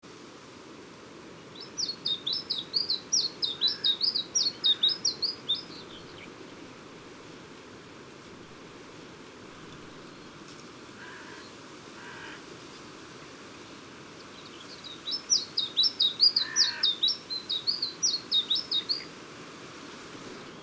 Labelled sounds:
Common Chiffchaff (Phylloscopus collybita)
- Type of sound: song
- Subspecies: tristis
- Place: Kunashaksky District, Chelyabinskaya oblast, Russian Federation
- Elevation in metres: 190
- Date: 2007-06-04 05:00